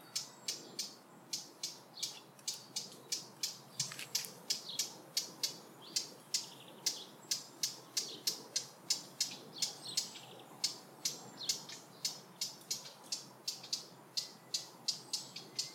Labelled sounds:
Eurasian Blackcap (Sylvia atricapilla)
- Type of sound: call